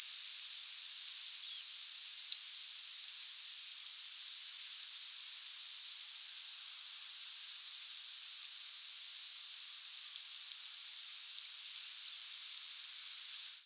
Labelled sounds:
Red-throated Pipit (Anthus cervinus)
- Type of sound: call
- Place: Vadso, Vadsø, Finnmark, Norway
- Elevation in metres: 30
- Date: 2019-08-22 10:00
- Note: red-throated pipit (Anthus cervinus) ?